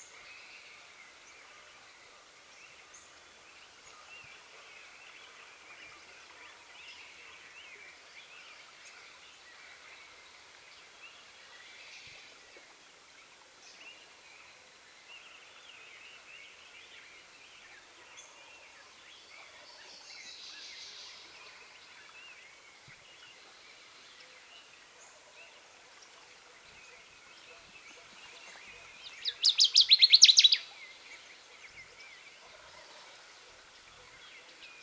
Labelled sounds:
Northern Waterthrush (Parkesia noveboracensis)
- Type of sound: song